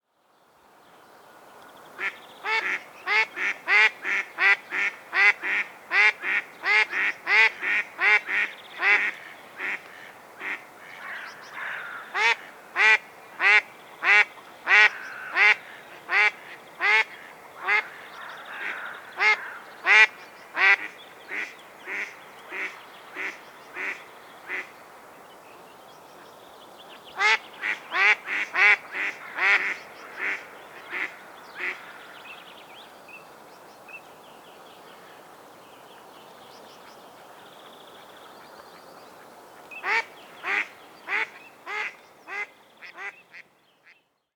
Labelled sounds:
Mallard (Anas platyrhynchos)
- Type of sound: call
- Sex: female, male
- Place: Vartiokylänlahti, Helsinki, Uusimaa, Finland
- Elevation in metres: 0
- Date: 2021-04-03 08:10
- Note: A female calling a rather high call in the foreground and a more typical lower female call further away. Also some calls from a more distant male in the background